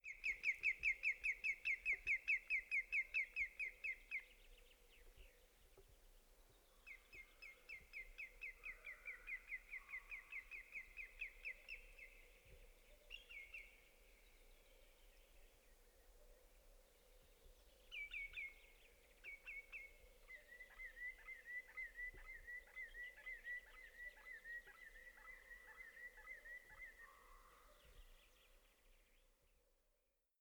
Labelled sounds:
Common Greenshank (Tringa nebularia)
- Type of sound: call, flight call, song
- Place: Vetepere, Järva Parish, Järva maakond, Estonia
- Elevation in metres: 80
- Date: 2019-04-19 07:00